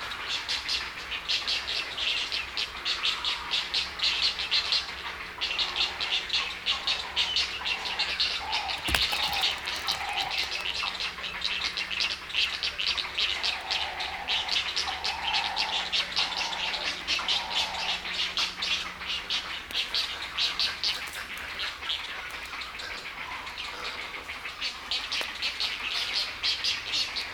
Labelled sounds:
Grey Heron (Ardea cinerea)